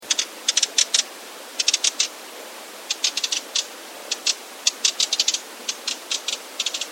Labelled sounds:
Grey-breasted Wood Wren (Henicorhina leucophrys)
- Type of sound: alarm call
- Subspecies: boliviana
- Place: Serranías Beu & Chepete, Pilón Lajas Biosphere R., La Paz, Bolivia
- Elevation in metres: 750
- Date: 1995-12-06 7:00